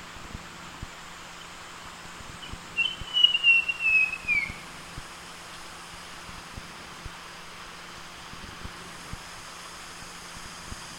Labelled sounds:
Northern Fantail (Rhipidura rufiventris)